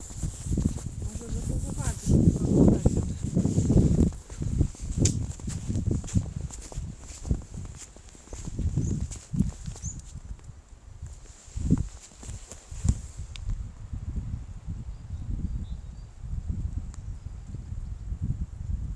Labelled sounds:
Water Pipit (Anthus spinoletta)
- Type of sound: flight call
- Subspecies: spinoletta
- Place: Gmina Kęty (near Kęty), Oświęcim County, Lesser Poland Voivodeship, Poland
- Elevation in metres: 280
- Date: 2023-01-31 12:24
- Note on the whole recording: habitat: river bank